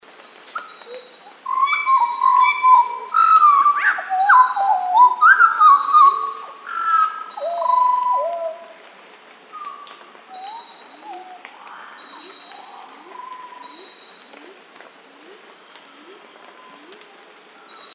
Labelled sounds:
Hooded Butcherbird (Cracticus cassicus)
- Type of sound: song
- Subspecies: cassicus
- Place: Ok Ma road, Tabubil, Western Province, Papua New Guinea
- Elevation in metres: 700
- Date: 2007-06-21 08:14